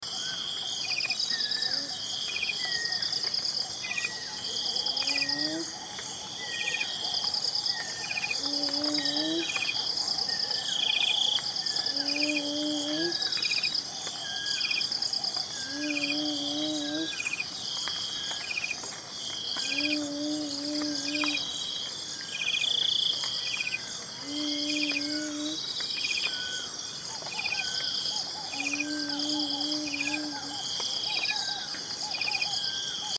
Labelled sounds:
Pearl-spotted Owlet (Glaucidium perlatum)
- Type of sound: call
- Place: Niokolo Koba National Park, Senegal
- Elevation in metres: 30
- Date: 2017-11-19 05:00
- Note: Can anyone help me ID the whistle that goes up and then back down in pitch in this recording? There's what I think is a Spotted Hyena moaning throughout